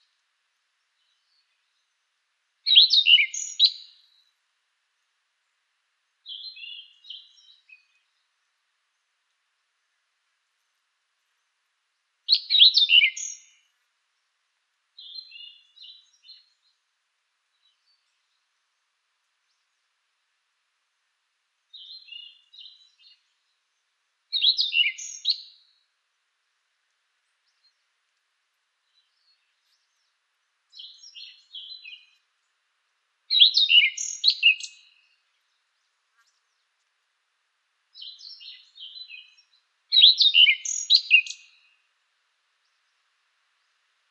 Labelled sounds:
Orange-billed Nightingale-Thrush (Catharus aurantiirostris)
- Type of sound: song